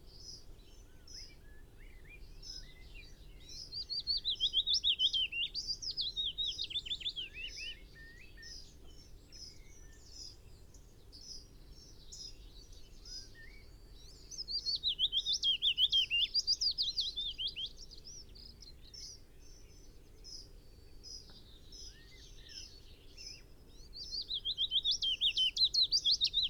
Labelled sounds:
Willow Warbler (Phylloscopus trochilus)
- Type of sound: song